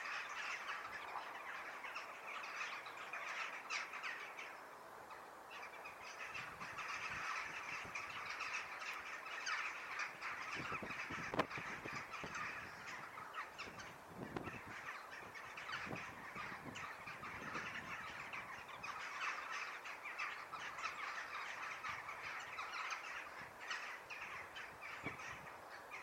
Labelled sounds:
Western Jackdaw (Coloeus monedula)